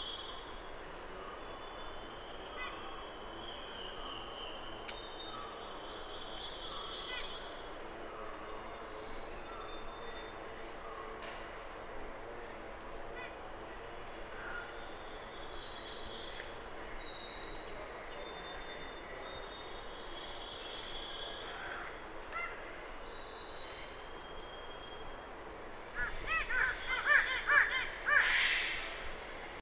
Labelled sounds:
Red Bird-of-paradise (Paradisaea rubra)
- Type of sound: call